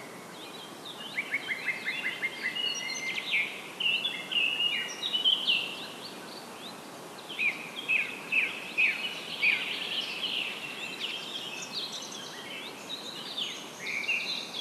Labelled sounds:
Song Thrush (Turdus philomelos)
- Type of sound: song